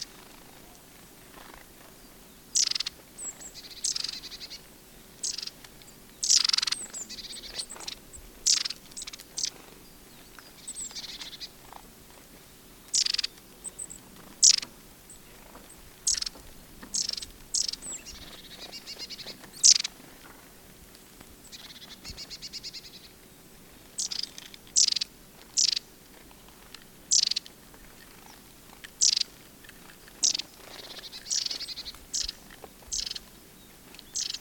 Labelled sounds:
Long-tailed Tit (Aegithalos caudatus)
- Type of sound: call